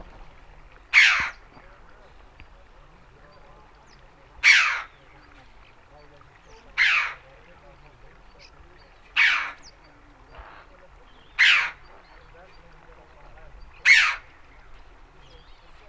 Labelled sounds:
Red-billed Chough (Pyrrhocorax pyrrhocorax)
- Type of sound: call
- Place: Oukaimeden, Al Haouz, Marrakesh-Safi, Morocco
- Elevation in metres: 2700
- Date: 2024-03-16 08:30
- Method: in the hand